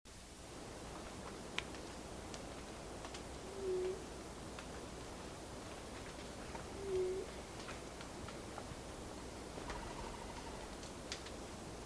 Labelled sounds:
Ruddy Quail-Dove (Geotrygon montana)
- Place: Vereda Carrizal, Sisavita, Colombia
- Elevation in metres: 2400
- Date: 2002-03-23